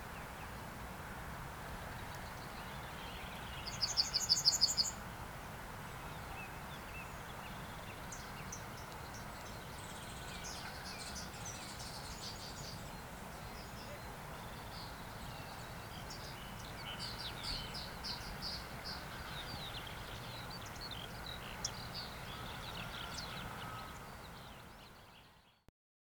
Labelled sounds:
Yellowhammer (Emberiza citrinella)